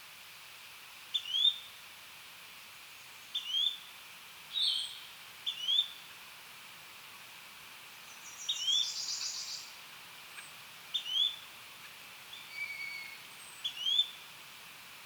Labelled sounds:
Yellow-bellied Flycatcher (Empidonax flaviventris)
- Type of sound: call